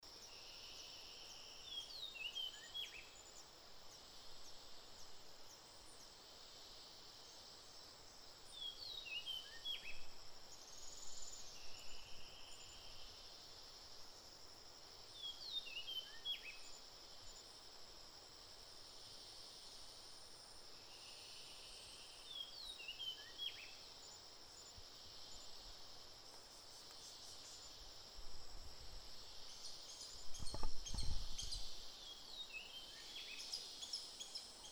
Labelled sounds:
Spot-breasted Wren (Pheugopedius maculipectus)
- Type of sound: call
- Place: Reserva de la Biosfera Río Plátano - Casa de Tabla, Colon, Honduras
- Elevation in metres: 360
- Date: 2015-07-06 07:00